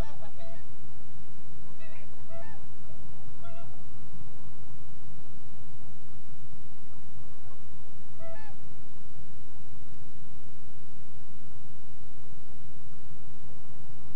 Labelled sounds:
Whooper Swan (Cygnus cygnus)
- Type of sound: nocturnal flight call